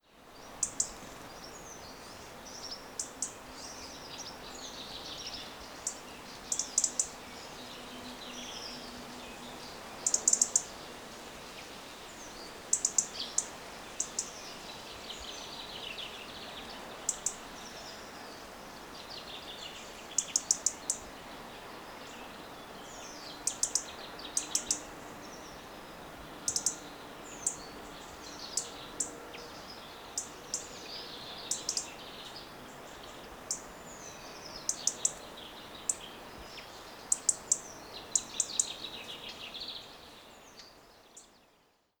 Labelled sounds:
European Robin (Erithacus rubecula)
- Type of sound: call
- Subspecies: rubecula
- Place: Forêt de Teboursouk, Teboursouk, Beja, Tunisia
- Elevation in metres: 320
- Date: 2016-02-05 10:10